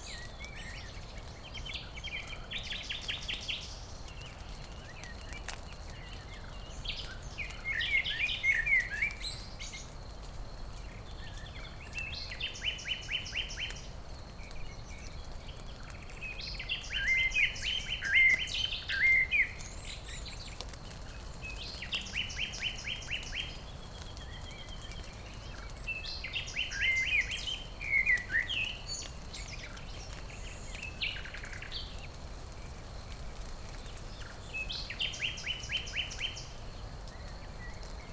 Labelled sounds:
Common Blackbird (Turdus merula)